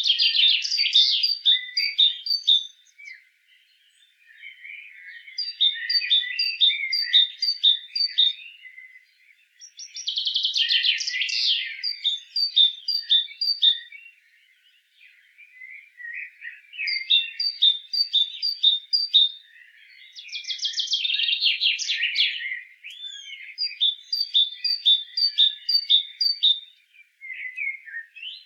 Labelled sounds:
Great Tit (Parus major)
- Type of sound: song